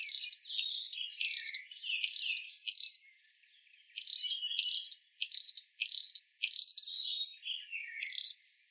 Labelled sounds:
Neddicky (Cisticola fulvicapilla)
- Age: adult
- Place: City of Matlosana, Southern DC, North West, South Africa
- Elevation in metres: 1500
- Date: 2020-10-03 07:00
- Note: Bird made this strnge call from small bush on side of road. Alongside high koppie